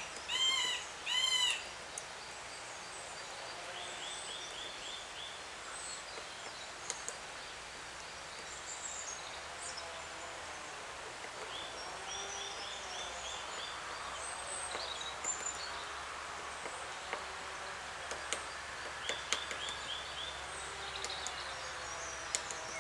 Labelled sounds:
Middle Spotted Woodpecker (Dendrocoptes medius)
- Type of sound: song